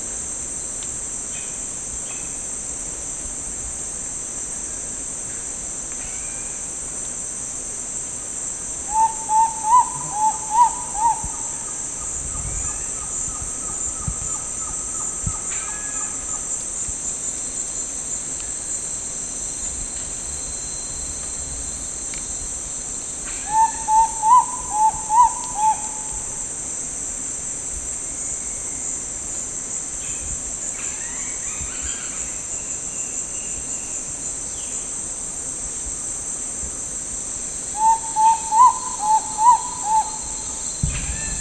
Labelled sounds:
Spotted Antpitta (Hylopezus macularius)
- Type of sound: song